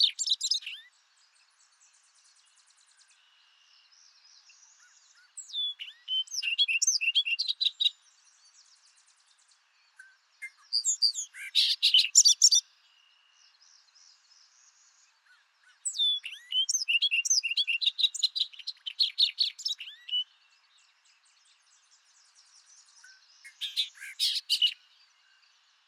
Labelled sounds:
Bobolink (Dolichonyx oryzivorus)
- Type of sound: song